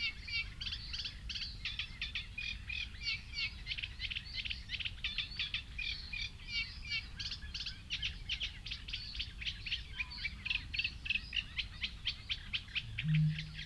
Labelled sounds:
Eurasian Bittern (Botaurus stellaris)
- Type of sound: song